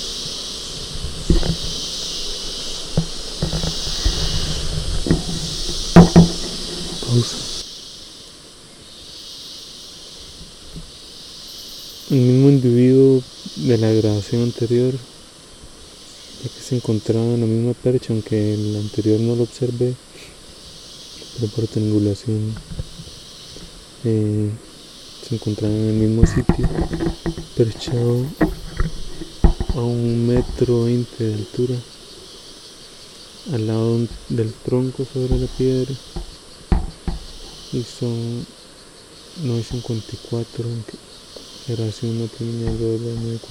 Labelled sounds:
Long-billed Hermit (Phaethornis longirostris)
- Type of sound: song
- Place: La Selva Biological Station, Sarapiqui, Heredia, Costa Rica
- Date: 2010-06-19 9:54